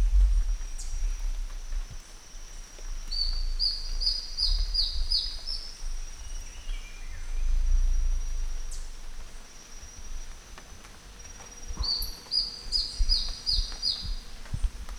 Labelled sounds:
Magdalena Antbird (Sipia palliata)